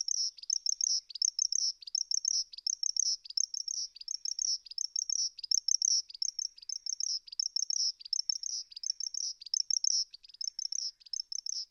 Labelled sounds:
Spotted Bush Warbler (Locustella thoracica)
- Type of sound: song